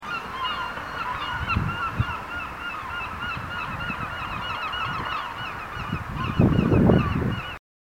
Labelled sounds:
European Herring Gull (Larus argentatus)
- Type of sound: song
- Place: Brugge, West-Vlaanderen, Vlaanderen, Belgium
- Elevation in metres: 0
- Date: 2015-09-13 15:30
- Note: Identity unknown